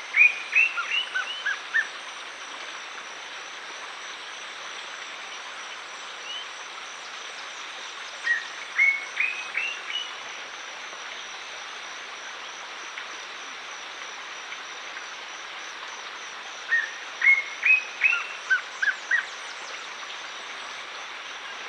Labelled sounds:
Black Antbird (Cercomacroides serva)